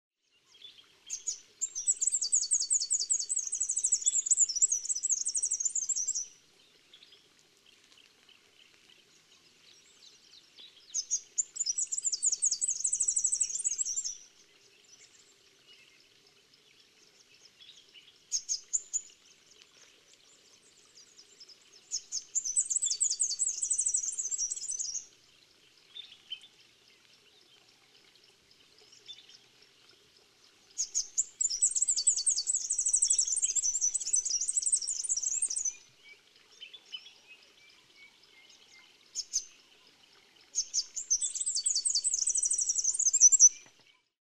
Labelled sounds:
Southern Double-collared Sunbird (Cinnyris chalybeus)
- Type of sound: call, song
- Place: Paarl Mountain area, Paarl, Western Cape, South Africa
- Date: 2017-09-17 08:00